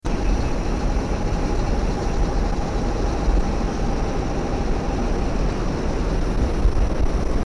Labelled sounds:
Foothill Screech Owl (Megascops roraimae)
- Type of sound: song
- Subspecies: napensis
- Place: Bombuscaro, Podocarpus, Ecuador
- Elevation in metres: 1000
- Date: 2005-04-13 18:00